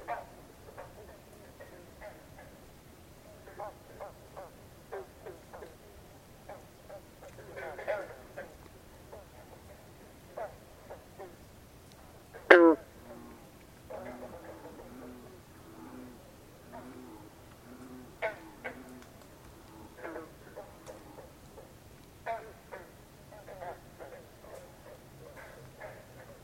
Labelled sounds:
Bronze Frog (Aquarana clamitans)
- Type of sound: advertisement call